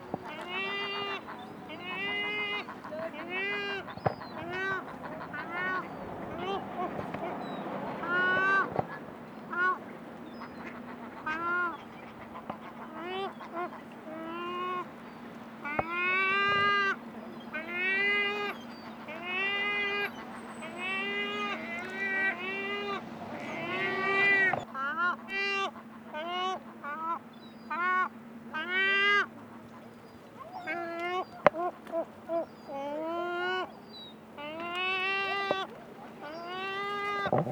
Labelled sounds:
Lesser Black-backed Gull (Larus fuscus)